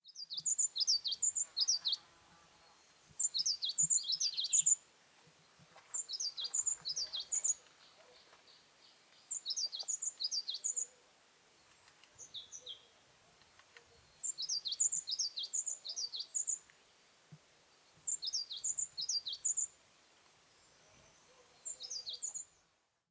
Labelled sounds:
African Blue Tit (Cyanistes teneriffae)
- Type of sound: song
- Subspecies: teneriffae
- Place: Abona (near Vilaflor), Santa Cruz de Tenerife, Canarias, Spain
- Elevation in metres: 1600
- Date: 2016-04-09 15:30